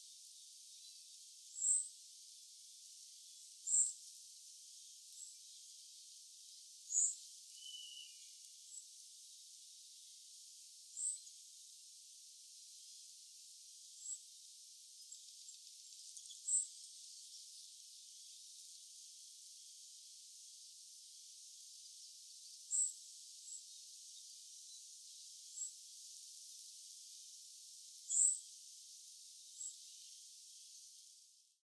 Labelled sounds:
Grey-backed Thrush (Turdus hortulorum)
- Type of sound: call